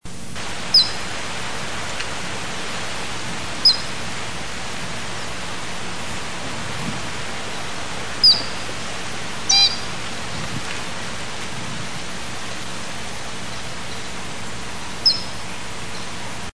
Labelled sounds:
Least Grebe (Tachybaptus dominicus)
- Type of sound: call
- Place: Serra de Baturité, Ceará, Brazil
- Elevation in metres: 850
- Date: 2006-09-14 11:40